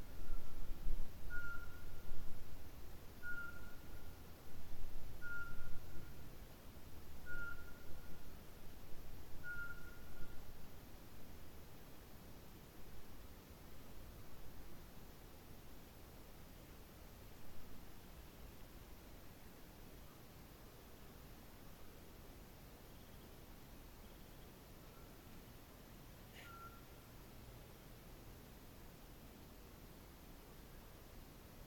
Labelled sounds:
Eurasian Pygmy Owl (Glaucidium passerinum)